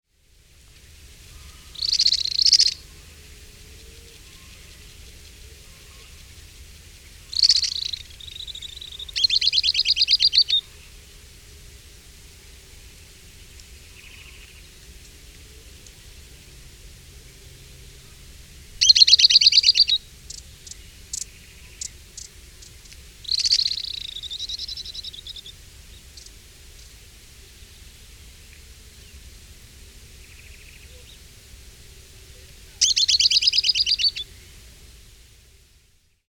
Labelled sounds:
Southern Beardless Tyrannulet (Camptostoma obsoletum)
- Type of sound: song
- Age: adult
- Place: Queimados, Rio de Janeiro, Brazil
- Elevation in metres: 60
- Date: 2020-08-27 08:19
- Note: 2 birds singing